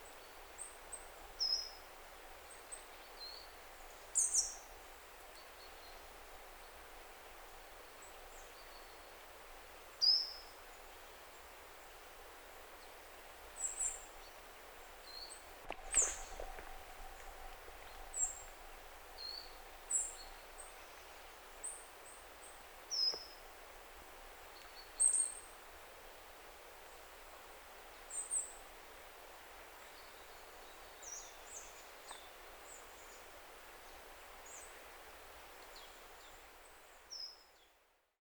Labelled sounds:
Coal Tit (Periparus ater)
- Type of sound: call